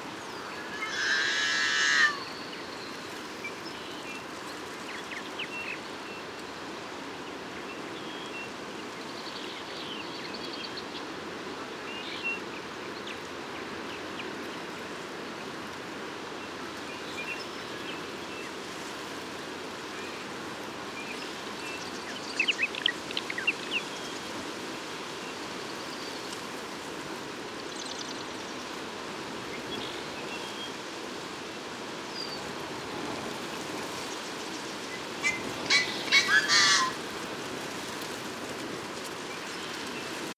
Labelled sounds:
Yellow-headed Blackbird (Xanthocephalus xanthocephalus)